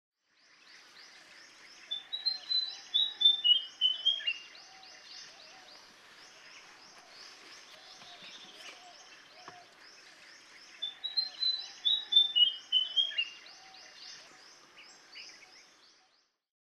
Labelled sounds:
White-browed Fantail (Rhipidura aureola)
- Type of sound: song
- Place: Yala National Park, Sri Lanka
- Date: 2016-03-26 10:00